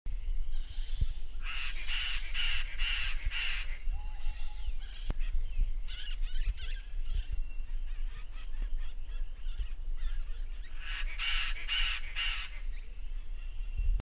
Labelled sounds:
Chestnut-fronted Macaw (Ara severus)
- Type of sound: call
- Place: Itaituba, Para, Brazil
- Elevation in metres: 180
- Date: 2011-12-03 07:30